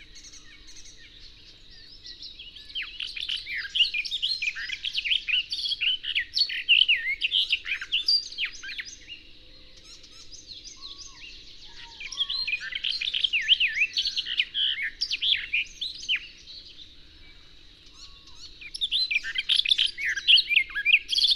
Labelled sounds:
Barred Warbler (Curruca nisoria)
- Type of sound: song